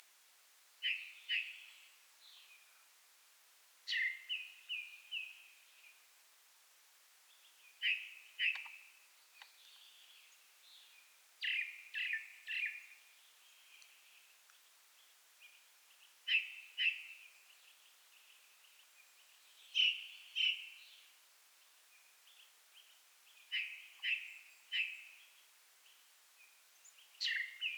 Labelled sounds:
Ring Ouzel (Turdus torquatus)
- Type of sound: song
- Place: Gmina Lutowiska, Powiat bieszczadzki, Podkarpackie, Poland
- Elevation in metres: 650
- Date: 2020-04-22 11:05